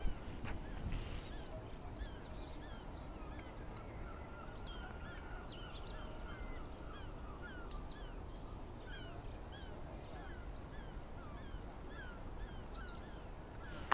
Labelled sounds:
Dunnock (Prunella modularis)
- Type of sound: song
- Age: adult
- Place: Brue Estuary (near Burnham-on-Sea), Somerset, England, United Kingdom
- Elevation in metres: 10
- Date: 2021-10-11 08:00